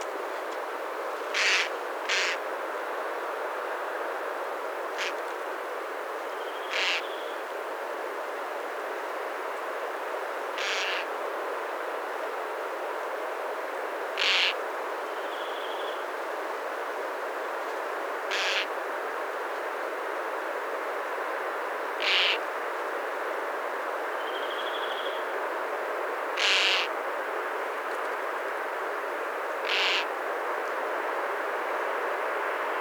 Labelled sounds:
Chestnut-bellied Rock Thrush (Monticola rufiventris)